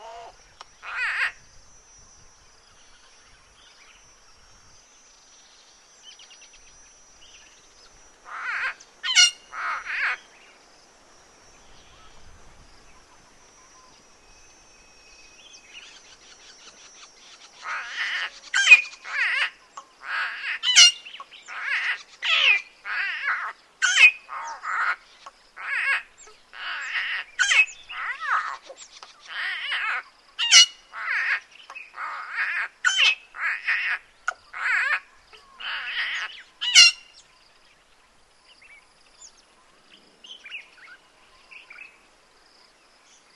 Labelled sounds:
Splendid Starling (Lamprotornis splendidus)
- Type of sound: song